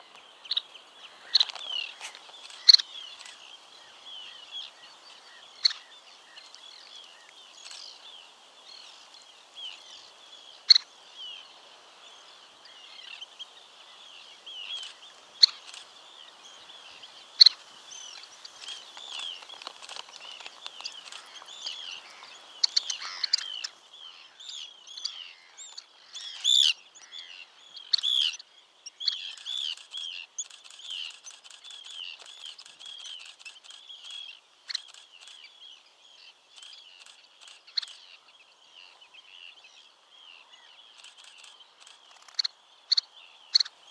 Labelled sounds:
Red-necked Phalarope (Phalaropus lobatus)
- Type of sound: call
- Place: Rif, Iceland
- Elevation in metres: 10
- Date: 2018-07-17 18:00